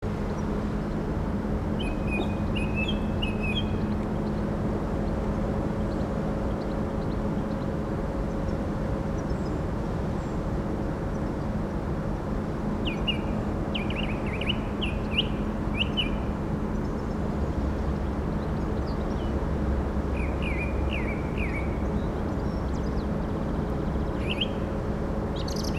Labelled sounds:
Song Thrush (Turdus philomelos)
- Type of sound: song
- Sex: male
- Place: Vurmankasy, Gorod Cheboksary, Chuvashia, Russian Federation
- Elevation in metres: 180
- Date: 2021-05-04 10:30